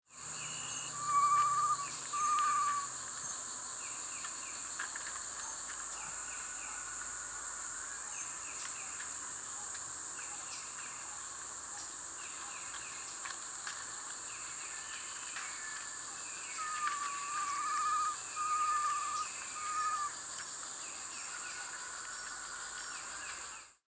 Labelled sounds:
Great Tinamou (Tinamus major)
- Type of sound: soft calls
- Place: La Selva biological station, Heredia, Costa Rica
- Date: 2010-03-14 09:15
- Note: Soft calls of adult bird with single pullus